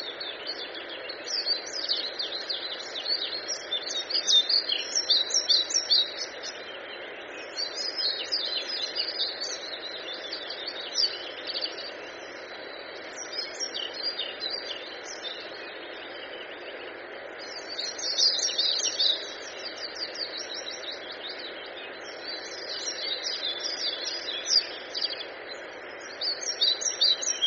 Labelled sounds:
European Pied Flycatcher (Ficedula hypoleuca)
- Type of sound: song